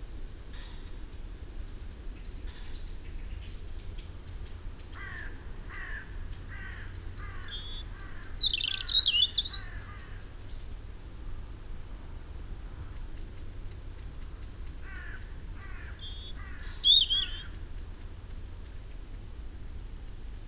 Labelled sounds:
European Robin (Erithacus rubecula)
- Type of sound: song